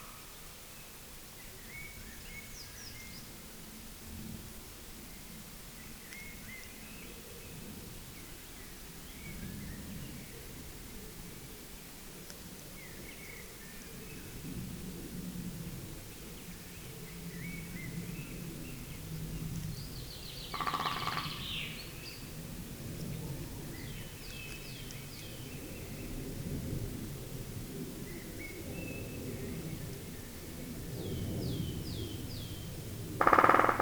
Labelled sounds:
Great Spotted Woodpecker (Dendrocopos major)
- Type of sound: drumming